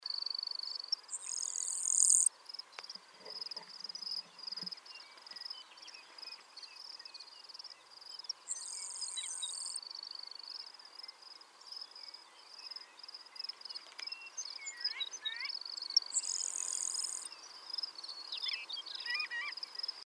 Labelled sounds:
Grasshopper Sparrow (Ammodramus savannarum)
- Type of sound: song
- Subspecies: perpallidus
- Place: Bowdoin National Wildlife Refuge, Phillips Co., Montana, United States
- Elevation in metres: 600
- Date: 2014-06-06 08:20